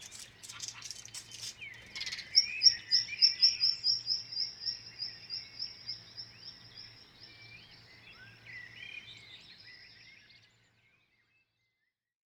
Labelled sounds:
Black Redstart (Phoenicurus ochruros)
- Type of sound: song